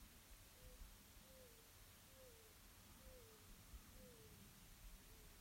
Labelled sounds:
Greater Roadrunner (Geococcyx californianus)
- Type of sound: song
- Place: Kerr Wildlife Management Area, Kerr County, Texas, United States
- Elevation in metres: 650
- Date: 2019-03-18 09:30